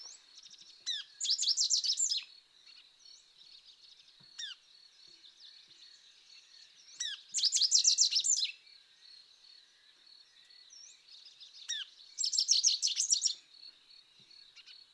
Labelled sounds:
Rufous-crowned Sparrow (Aimophila ruficeps)
- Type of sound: song
- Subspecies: australis
- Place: San Juan Bautista Guelache, San Juan Bautista Guelache, Oaxaca, Mexico
- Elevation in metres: 2000
- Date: 2021-06-22 06:30
- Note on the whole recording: wildtronics mono amplified TAscam Dr05 Thinking to Oaxaca Sparrow first but the structure of the song seens different and more like RCSP